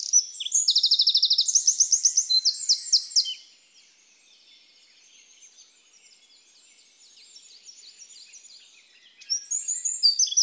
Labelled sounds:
Eurasian Wren (Troglodytes troglodytes)
- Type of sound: song